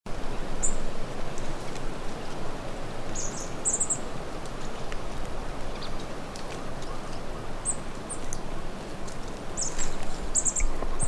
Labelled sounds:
Chestnut-backed Chickadee (Poecile rufescens)
- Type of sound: Recorded on a Marantz PMD661 recorder using a Sennheiser ME66 microphone. playback-used:no